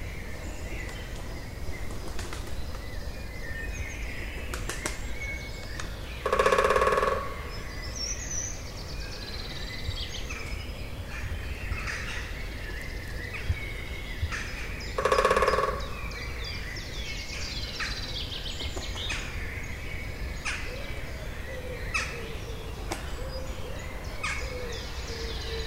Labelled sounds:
Great Spotted Woodpecker (Dendrocopos major)
- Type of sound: drumming